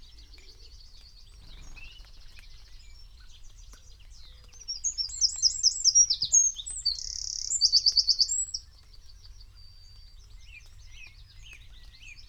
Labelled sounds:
Eurasian Wren (Troglodytes troglodytes)
- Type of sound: song